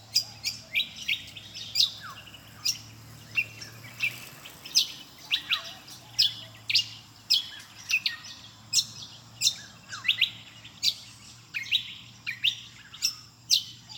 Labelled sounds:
Brown Honeyeater (Lichmera indistincta)
- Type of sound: dawn song